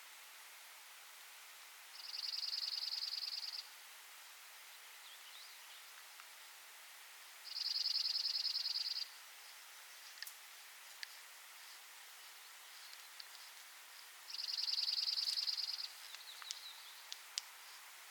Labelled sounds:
Dark-eyed Junco (Junco hyemalis)
- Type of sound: song
- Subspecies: caniceps
- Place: Rocky Mountain National Park, Larimer County, Colorado, United States
- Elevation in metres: 2800
- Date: 2016-06-18 07:00
- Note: Typical song from exposed perch high in a spruce tree, subalpine forest. Recording edited and spliced for clarity